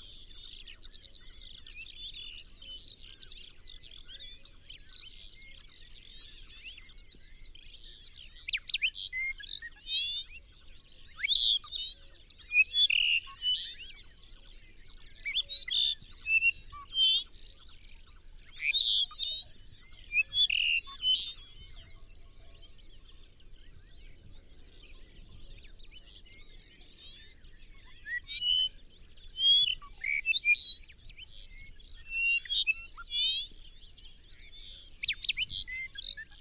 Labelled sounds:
Dupont's Lark (Chersophilus duponti)
- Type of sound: song